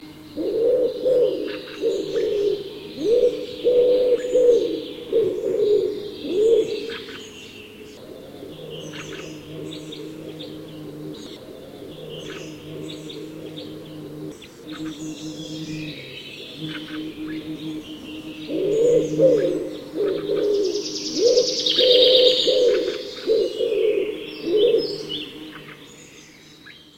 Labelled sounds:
Common Wood Pigeon (Columba palumbus)
- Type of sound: song
- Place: Appuljärvi, Vehmaa, Vakka-Suomi, Finland
- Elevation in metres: 30
- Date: 2011-06-19 07:00